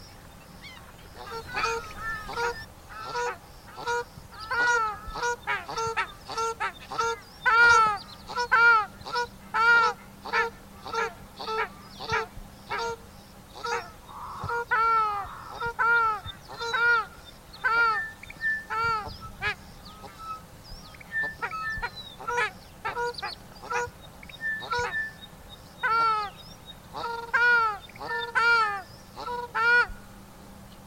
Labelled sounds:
South African Shelduck (Tadorna cana)
- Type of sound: call
- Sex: female, male
- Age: adult
- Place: Makana Local Municipality, Western District, Eastern Cape, South Africa
- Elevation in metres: 600
- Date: 2020-03-15 07:00